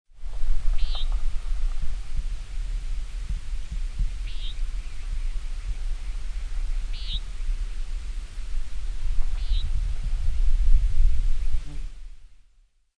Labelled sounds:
Common Nighthawk (Chordeiles minor)
- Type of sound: call
- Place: S. of Huachuca Mtns, Cochise County, Arizona, United States
- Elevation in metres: 1800
- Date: 2020-08-08 19:16
- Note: Flying over grassland at the base of the mountain